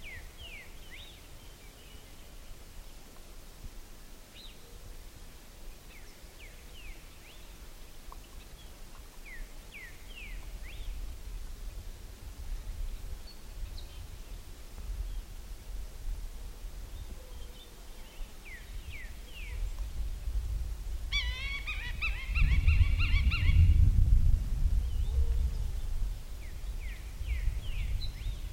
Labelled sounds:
White-tailed Hawk (Geranoaetus albicaudatus)
- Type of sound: song